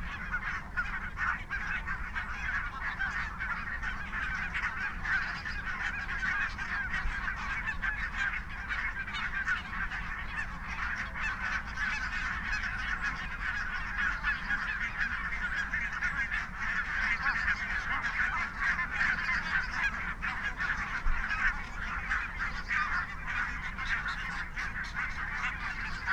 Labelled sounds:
Barnacle Goose (Branta leucopsis)